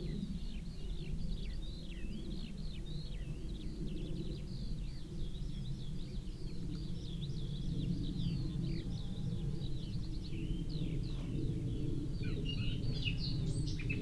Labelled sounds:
Eurasian Blackcap (Sylvia atricapilla)
- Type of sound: song